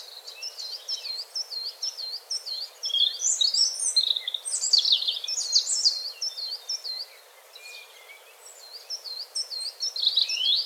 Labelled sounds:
European Robin (Erithacus rubecula)